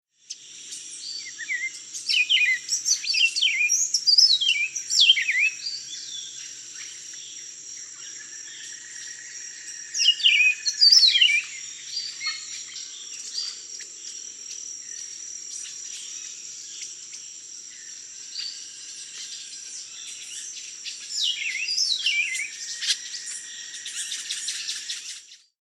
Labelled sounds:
Buff-throated Saltator (Saltator maximus)
- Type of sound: song
- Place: La Selva biological station, Heredia, Costa Rica
- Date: 2010-03-13 07:45
- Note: (Background: Barred Antshrike)